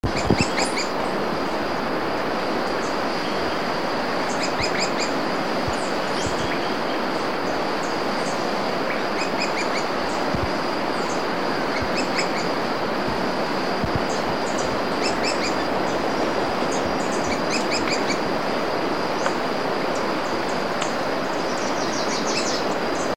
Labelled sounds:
Rufous-winged Tyrannulet (Mecocerculus calopterus)
- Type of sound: call
- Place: above La Cumbre, Rio San Francisco drainage, Cajamarca, Peru
- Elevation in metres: 1800
- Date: 2006-12-05